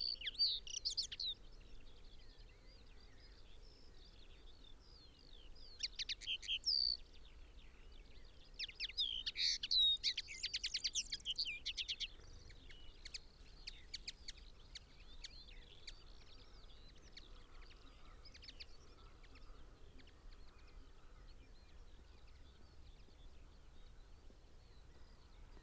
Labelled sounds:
Common Linnet (Linaria cannabina)